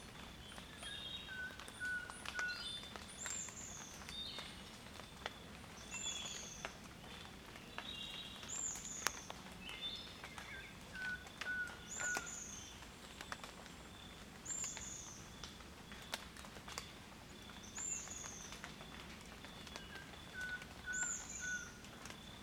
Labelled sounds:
Collared Trogon (Trogon collaris)
- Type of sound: song
- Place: Reserva La Guapante, Colombia
- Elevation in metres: 2200
- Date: 2017-10-23 07:30